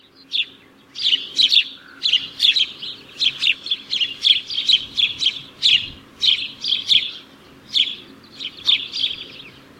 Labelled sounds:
House Sparrow (Passer domesticus)
- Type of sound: song
- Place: Hiu, Uusikaupunki, Southwest Finland, Finland
- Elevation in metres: 0
- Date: 2007-06-30 07:00